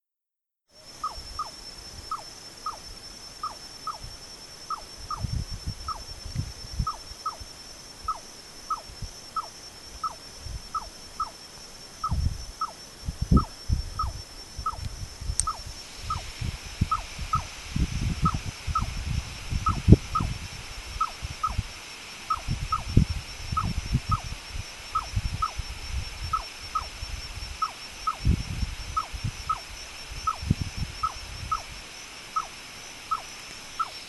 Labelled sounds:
Nubian Nightjar (Caprimulgus nubicus)
- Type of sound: song
- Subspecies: tamaricis
- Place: Dead Sea Region, Be'er Sheva, Al Karak, Jordan
- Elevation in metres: -380
- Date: 2014-04-13 21:00